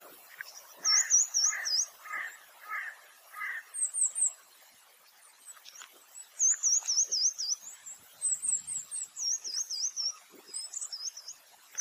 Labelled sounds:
Coal Tit (Periparus ater)
- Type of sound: migrating flock
- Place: Germany wyhlen, lörrach, germany, Germany
- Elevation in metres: 350
- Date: 2010-09-08